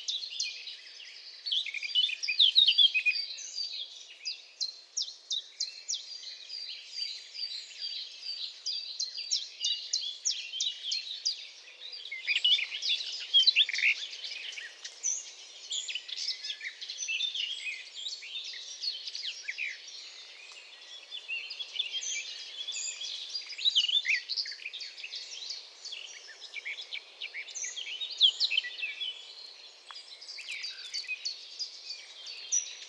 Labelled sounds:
Eurasian Blackcap (Sylvia atricapilla)